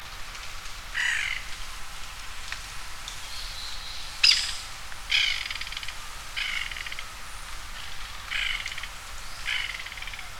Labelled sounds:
Saffron Toucanet (Pteroglossus bailloni)
- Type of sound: call
- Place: Itatiaia National Park, Rio de Janeiro, Brazil
- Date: 2004-07-30 09:30
- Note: ID certainty 100%. (Archiv. tape 328 side A track 9 seq. A)